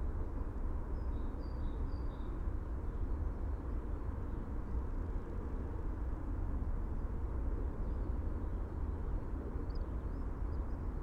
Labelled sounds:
Dunnock (Prunella modularis)